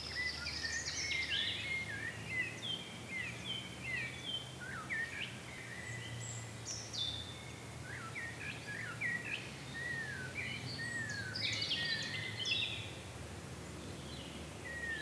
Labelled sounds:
Common Blackbird (Turdus merula)